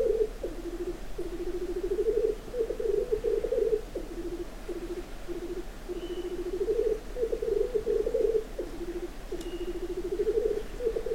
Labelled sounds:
Black Grouse (Lyrurus tetrix)